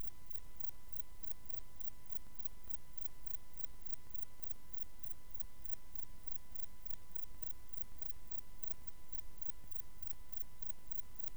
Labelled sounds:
Bog Bush-cricket (Metrioptera brachyptera)
- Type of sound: calling song